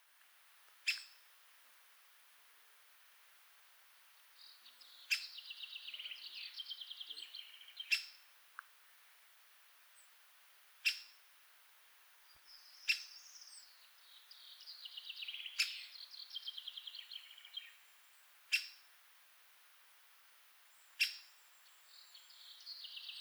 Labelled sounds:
Great Spotted Woodpecker (Dendrocopos major)
- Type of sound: call
- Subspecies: mauritanus
- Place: Al Haouz, Marrakech-Tensift-Al Haouz, Morocco
- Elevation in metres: 1900
- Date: 2017-05-12 13:00